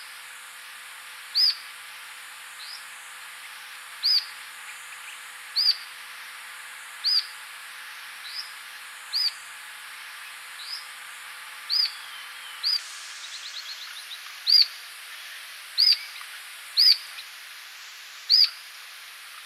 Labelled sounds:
Rough-legged Tyrannulet (Phyllomyias burmeisteri)